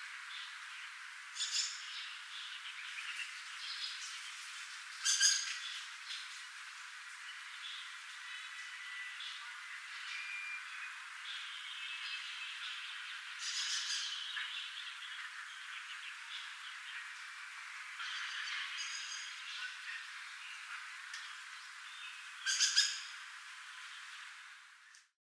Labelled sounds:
Dusky Thrush (Turdus eunomus)
- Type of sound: call